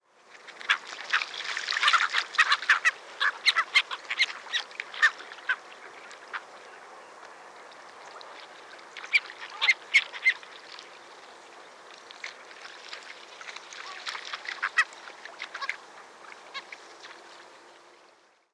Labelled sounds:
Slender-billed Gull (Chroicocephalus genei)
- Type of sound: call
- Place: Deltebre, Tarragona, Catalunya, Spain
- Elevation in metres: 0
- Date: 2020-01-11 09:30